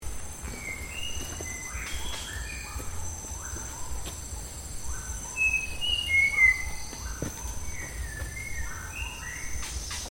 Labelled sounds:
Bar-backed Partridge (Arborophila brunneopectus)
- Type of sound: alarm call
- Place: Teak plantation, Vientiane Prefecture, Laos
- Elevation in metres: 200
- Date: 2018-11-10 18:30
- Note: no 100 % sure, but I think could be this species?, Not seen, very distant, calling from bamboo forest adjacent to the teak plantation. Recording distance was more 100 meters